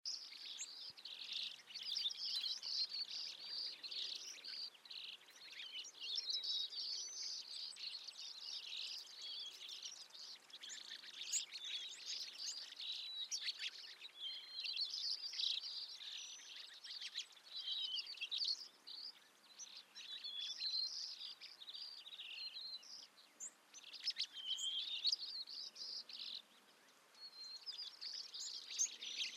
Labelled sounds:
White-crowned Sparrow (Zonotrichia leucophrys)
- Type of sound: song
- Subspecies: gambelii
- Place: San Bernardino National Wildlife Refuge, Cochise County, Arizona, United States
- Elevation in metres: 1100
- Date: 2011-03-11 07:51